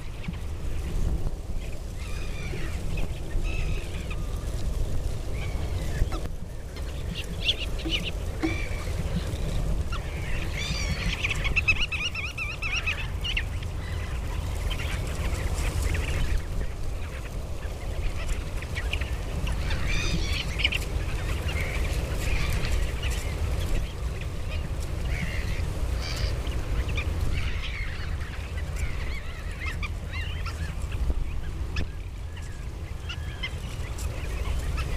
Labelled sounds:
Black-tailed Godwit (Limosa limosa)